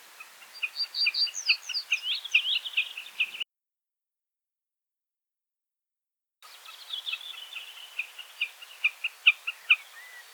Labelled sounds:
Common Snipe (Gallinago gallinago)
- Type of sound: call
- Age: adult
- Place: Birkenfeld (near Allenbach), Rheinland-Pfalz, Germany
- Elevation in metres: 500
- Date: 1996-05-19 09:26
- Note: Sony TCD-D7 + 40cm-parabola; sitting on a pole; the 3s silence are 23s in reality; wav: 48kHz, 16bit; mp3: 320kBps; Filter: HP 700Hz 24dB, NR12dB